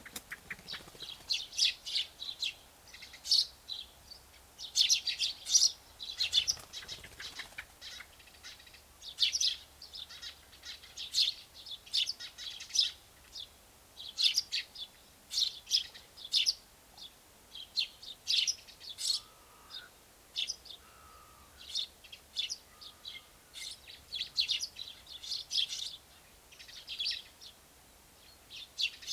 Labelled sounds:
Eurasian Tree Sparrow (Passer montanus)
- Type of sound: call